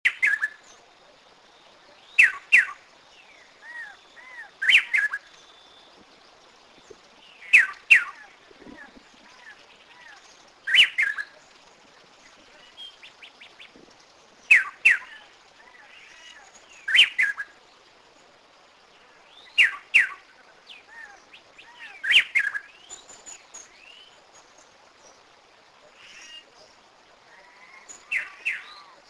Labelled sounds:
Rosy Thrush-tanager (Rhodinocichla rosea)
- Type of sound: song
- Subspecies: schistacea
- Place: Chacalilla (pueblo), Nayarit, MX, Mexico
- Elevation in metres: 30
- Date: 2014-06-17 07:00